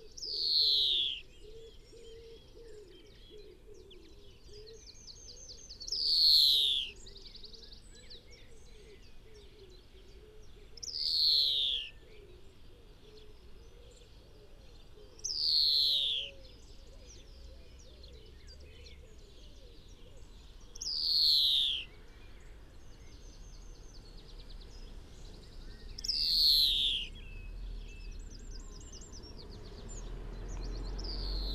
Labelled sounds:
European Greenfinch (Chloris chloris)